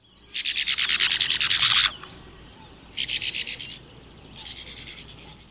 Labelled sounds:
Sand Martin (Riparia riparia)
- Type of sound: song
- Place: Tikkala, Jyväskylä, Central Finland, Finland
- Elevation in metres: 100
- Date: 2008-06-06 07:00